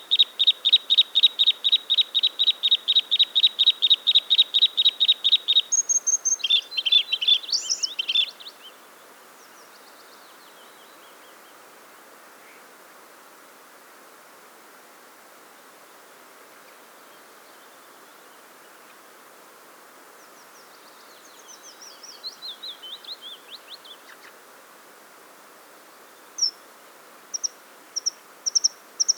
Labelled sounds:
Bluethroat (Luscinia svecica)
- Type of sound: song